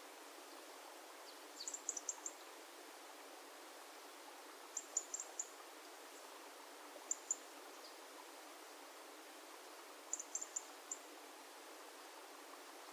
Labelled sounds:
Marsh Tit (Poecile palustris)
- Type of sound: call